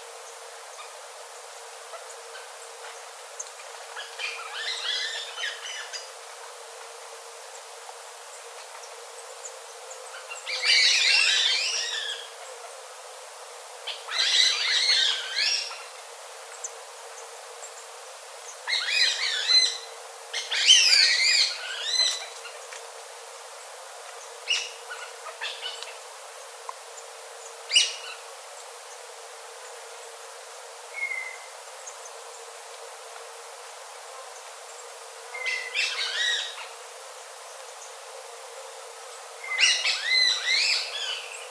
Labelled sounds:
Scimitar-winged Piha (Lipaugus uropygialis)
- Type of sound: call